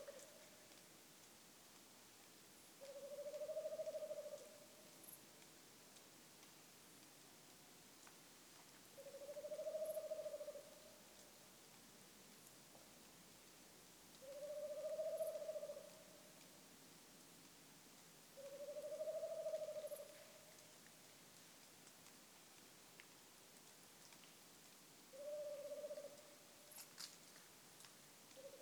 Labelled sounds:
Tawny Owl (Strix aluco)
- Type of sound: song